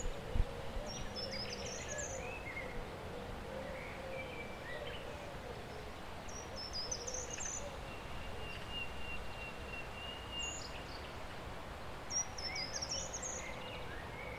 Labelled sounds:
Short-toed Treecreeper (Certhia brachydactyla)
- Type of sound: call, song
- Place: Baix Camp (near Cambrils), Tarragona, Catalunya, Spain
- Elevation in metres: 0
- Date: 2020-06-08 09:00